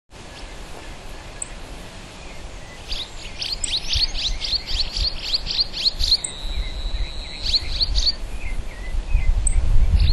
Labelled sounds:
Southern Rough-winged Swallow (Stelgidopteryx ruficollis)
- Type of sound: song
- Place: Alrededores Paso Centurión, Cerro Largo, Uruguay
- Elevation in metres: 70
- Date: 2015-11-01 16:30